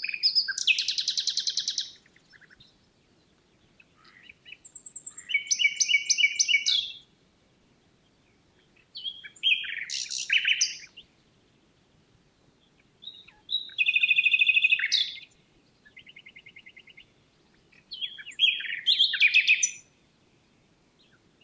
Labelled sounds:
Common Nightingale (Luscinia megarhynchos)
- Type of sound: song